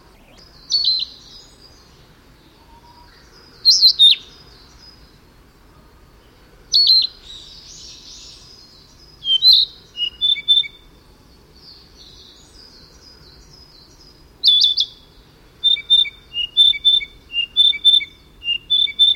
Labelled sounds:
Narcissus Flycatcher (Ficedula narcissina)
- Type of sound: song
- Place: Karuizawa forest, Nagano Prefecture, Japan